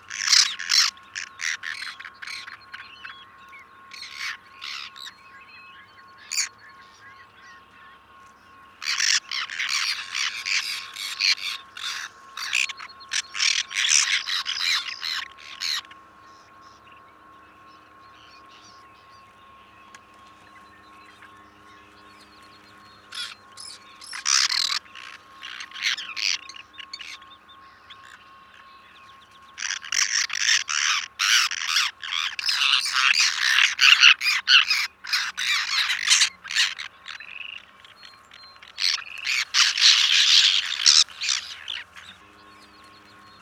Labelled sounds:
Black Tern (Chlidonias niger)
- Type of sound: call